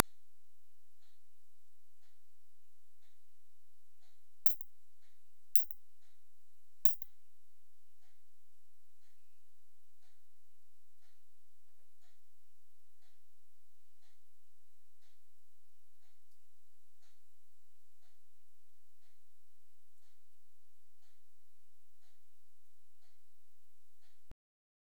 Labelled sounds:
Limnos Bush-cricket (Isophya lemnotica)
- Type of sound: ? calling song
- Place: Aegaean Islands: Limnos, Island of Lemnos, 15-25 v 2015, coll. Luc Willemse, location:, Greece
- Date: 2015-05-26 00:49